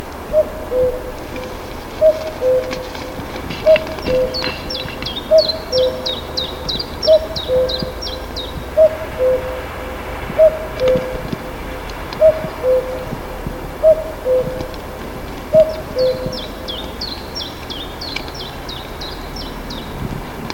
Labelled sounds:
Common Cuckoo (Cuculus canorus)
- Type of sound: song
- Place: Sharapovo, Russian Federation
- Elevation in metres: 100
- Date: 2009-05-08 12:40